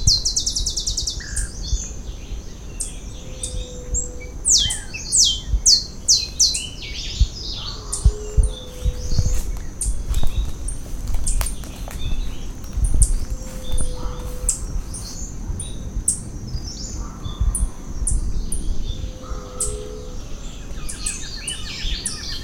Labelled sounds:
Olive Sparrow (Arremonops rufivirgatus)
- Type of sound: song